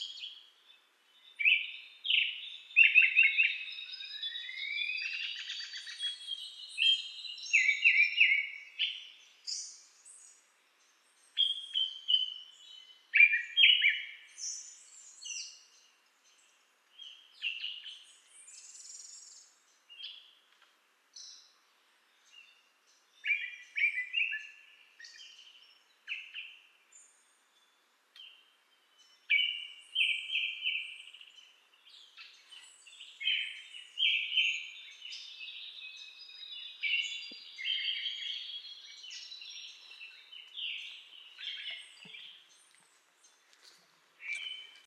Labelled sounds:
Black Thrush (Turdus infuscatus)
- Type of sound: song